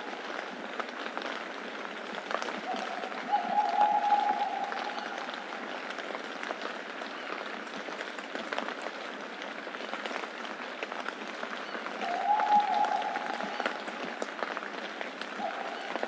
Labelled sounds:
Tawny Owl (Strix aluco)
- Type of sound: call